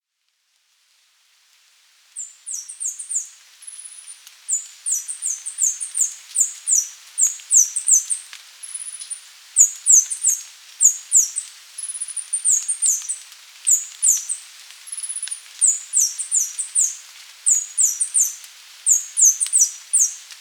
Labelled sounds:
Olive Finch (Arremon castaneiceps)
- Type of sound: song
- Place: Reserva Natural río Ñambí, Vereda el Barro, Altaquer, Barbacoas, Nariño., Colombia
- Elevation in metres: 1300
- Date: 2014-01-25 13:55
- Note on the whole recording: Distance: 10 m to mic. ID accurancy: 100%. Habitat: Dense understory of low montane rain forest. Code: NAMBI _1417. TASCAM DR 100 MKII with Sennheiser ME 66